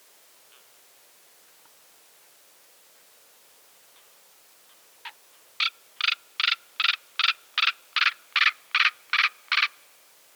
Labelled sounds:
Northern Black Korhaan (Afrotis afraoides)
- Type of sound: song